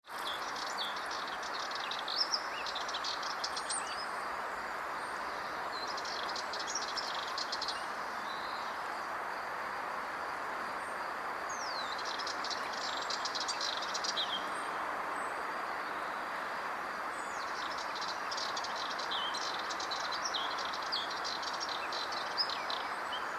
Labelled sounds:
Melodious Warbler (Hippolais polyglotta)
- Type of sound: song
- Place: Imediações do Quartel Militar de Braga (near Braga), Braga, Portugal
- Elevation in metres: 190
- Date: 2019-05-16 09:36